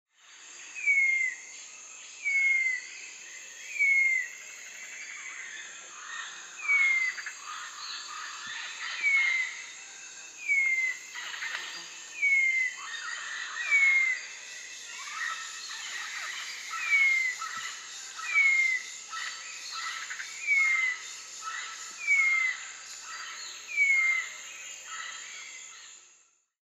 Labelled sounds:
Slaty-capped Shrike-Vireo (Vireolanius leucotis)
- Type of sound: song
- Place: Mozeskreek area, W Suriname, Suriname
- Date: 2014-03-14 07:00